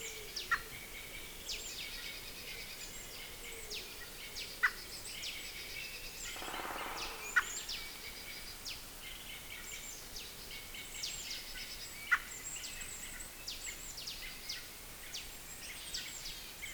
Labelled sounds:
Common Blackbird (Turdus merula)
- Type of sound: alarm call, call
- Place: Bellefontaine, Jura, Bourgogne-Franche-Comté, France
- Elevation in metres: 1300
- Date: 2021-04-19 06:30